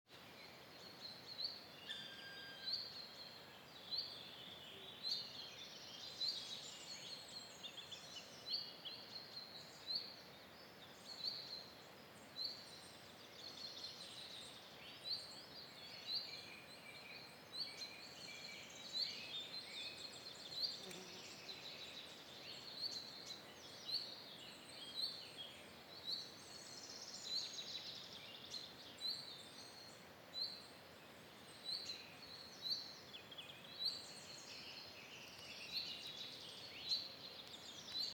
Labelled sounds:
Common Chaffinch (Fringilla coelebs)
- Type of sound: call
- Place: Sila National Park, Province of Cosenza, Calabria, Italy
- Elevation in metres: 1600
- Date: 2023-05-28 11:33
- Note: epic-x2345